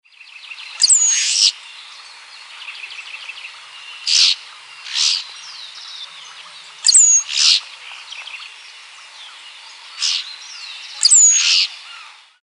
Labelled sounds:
Screaming Cowbird (Molothrus rufoaxillaris)
- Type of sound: song
- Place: Estancia La Candelaria, Buenos Aires, Argentina
- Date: 1979-10-13